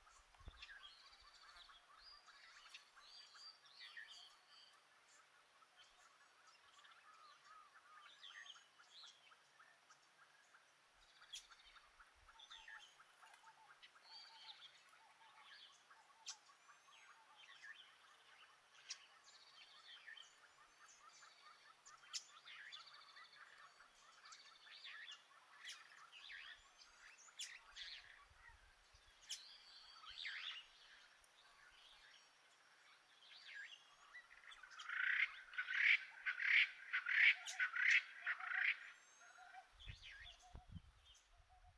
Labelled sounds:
Double-spurred Spurfowl (Pternistis bicalcaratus)
- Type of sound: song